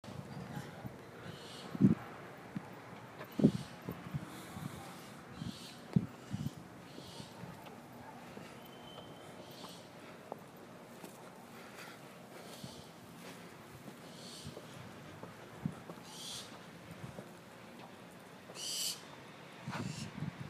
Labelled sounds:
American Barn Owl (Tyto furcata)
- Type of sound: Não sei
- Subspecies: furcata
- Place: Verê, Paraná, Brazil
- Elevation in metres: 480
- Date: 2016-11-17 22:00
- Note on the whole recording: Tyto Furcata ou Coruja de Igreja conhecida aqui no Brasil, e essa gravação foi feita de uma Tyto Furcata que estava na torre de uma igreja. O som fica bem melhor após os 0:30 segundos. Se alguém puder me informar qual foi a intencionalidade desse canto dela ficarei agradecido